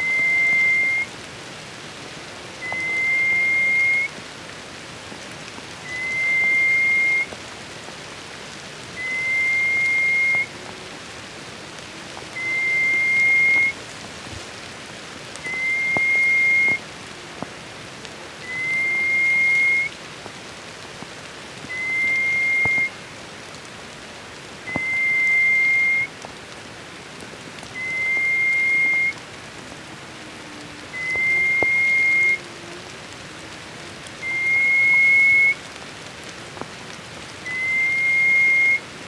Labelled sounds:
Bicolored Antpitta (Grallaria rufocinerea)
- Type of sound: song